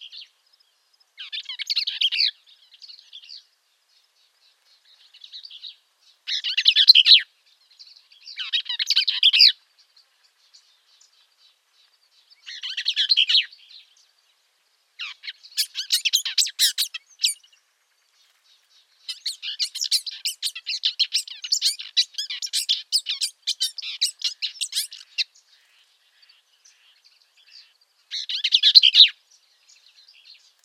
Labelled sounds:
Bell's Vireo (Vireo bellii)
- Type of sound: song